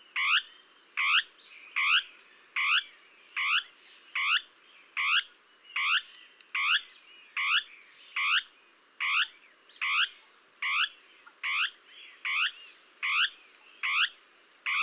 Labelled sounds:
Dusky Tapaculo (Scytalopus fuscus)
- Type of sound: song